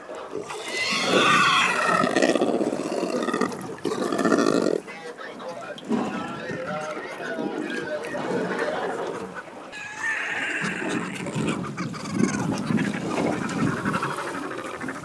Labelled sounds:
Northern Giant Petrel (Macronectes halli)
- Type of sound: call
- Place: South Bay, approx 7 km S, near Kaikoura, South Island, New Zealand
- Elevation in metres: -50
- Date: 2018-11-23 14:30
- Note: A Northern Giant Petrel giving antagnostic calls at Cape Petrels at chum